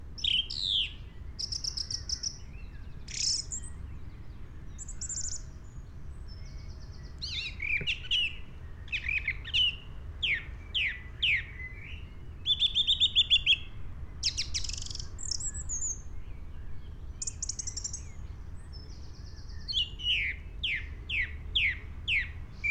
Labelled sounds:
Song Thrush (Turdus philomelos)
- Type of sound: song
- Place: Ireland (near Courtown), Wexford, County Wexford, Ireland
- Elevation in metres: 10
- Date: 2021-05-26 19:00